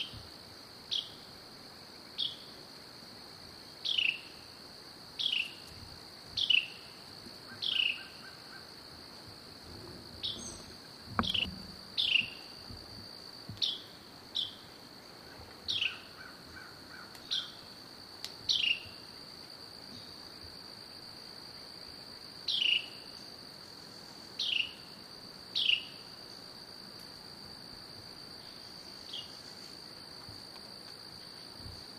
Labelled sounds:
Carolina Wren (Thryothorus ludovicianus)
- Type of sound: call